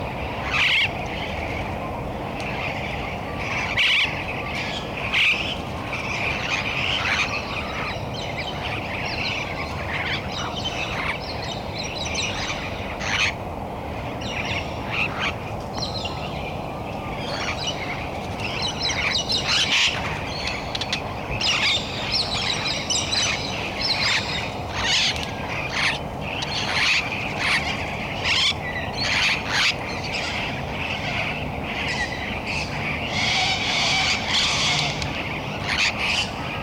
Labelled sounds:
Superb Parrot (Polytelis swainsonii)
- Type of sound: call, flight call, traffic
- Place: Bruce, Australian Capital Territory, Australia
- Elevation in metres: 600
- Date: 2024-04-01 08:30